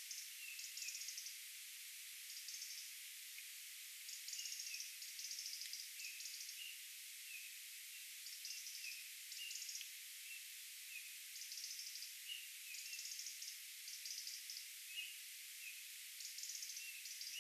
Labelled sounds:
European Robin (Erithacus rubecula)
- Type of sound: call